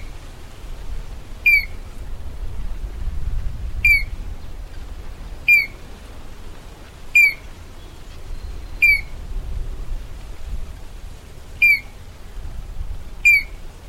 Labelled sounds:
Collared Crescentchest (Melanopareia torquata)
- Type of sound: song